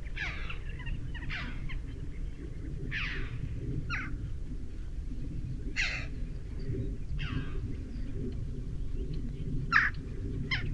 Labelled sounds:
Red-billed Chough (Pyrrhocorax pyrrhocorax)
- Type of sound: flight call